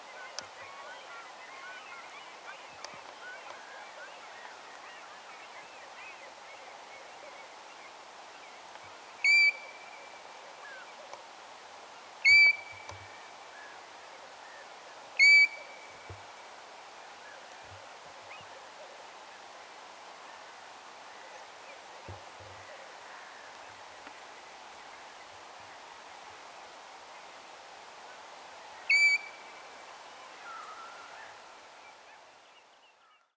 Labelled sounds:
European Golden Plover (Pluvialis apricaria)
- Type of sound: call